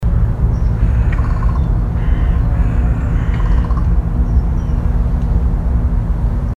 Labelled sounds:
Hooded Crow (Corvus cornix)
- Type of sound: call
- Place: Paşalimanı (near İstanbul), Üsküdar, İstanbul, Turkey
- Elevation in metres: 60
- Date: 2020-11-22 17:30
- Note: No birds seen, but Eurasian Magpies and Hooded Crows were in around